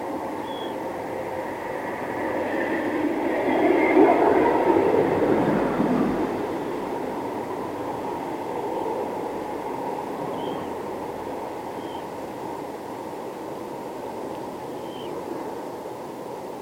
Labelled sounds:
Dunlin (Calidris alpina)
- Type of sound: call, flight call, nocturnal flight call
- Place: Great Britain (near Meppershall), Central Bedfordshire, England, United Kingdom
- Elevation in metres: 70
- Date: 2019-10-28 23:59
- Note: Recorder runs all night. 300Hz filter to recording and Audacity noise reduction applied